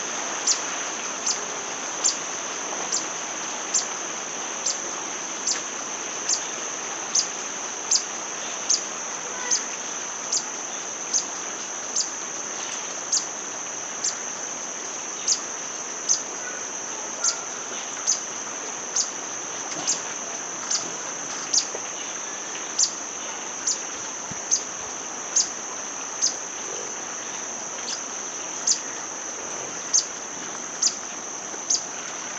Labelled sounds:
Crowned Woodnymph (Thalurania colombica)
- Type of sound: call
- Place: Septimo Paraiso, Mindo, Pichincha, Ecuador
- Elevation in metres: 1400
- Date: 2010-11-09 12:10